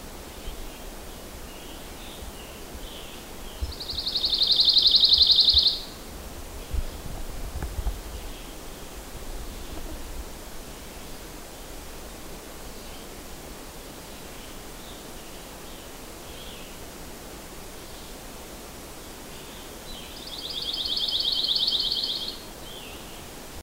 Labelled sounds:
Pine Warbler (Setophaga pinus)
- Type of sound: song